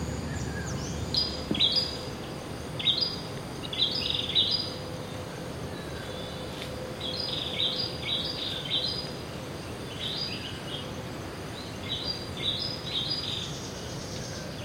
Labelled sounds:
Olive-backed Tailorbird (Orthotomus sepium)
- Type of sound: call
- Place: Bogor Botanical Gardens, Bogor, West Java, Indonesia
- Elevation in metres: 280
- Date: 2015-03-11 07:00